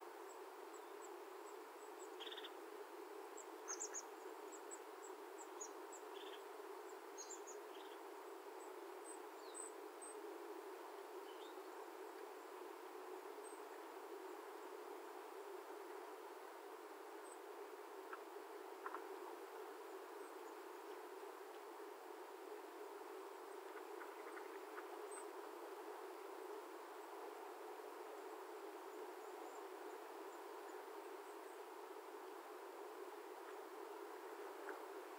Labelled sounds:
Eurasian Blue Tit (Cyanistes caeruleus)
- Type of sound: call
- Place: Siebentischwald, Augsburg, Bavarian Swabia, Bavaria, Germany
- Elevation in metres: 500
- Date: 2015-01-24 09:30
- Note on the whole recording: "Blue Tit" nearly all 'while feeding' -- at the end probably(??) "Sitta europaea"-'while feeding'-female? in mixed forest - sound was trapped - For all improvement suggestions of this Bird I would be obliged!